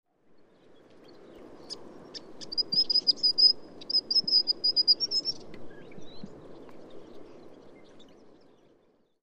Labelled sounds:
Grey Fantail (Rhipidura albiscapa)
- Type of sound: call
- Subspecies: preissi
- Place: The Loop, Kalbarri National Park, Kalbarri, Australia
- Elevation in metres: 200
- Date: 2012-05-11 12:22
- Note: Recording equipment: Telinga Pro 7 Dat Mic, Sound Devices 702